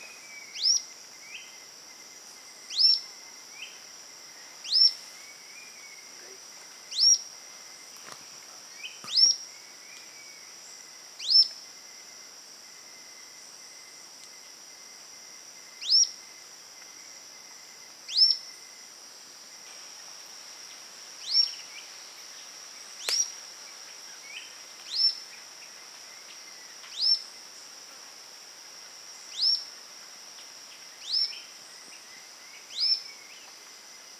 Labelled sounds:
Blue-crowned Manakin (Lepidothrix coronata)
- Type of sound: call
- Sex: male
- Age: adult
- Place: Urania, Mitú, Colombia
- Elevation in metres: 170
- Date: 2023-03-03 08:12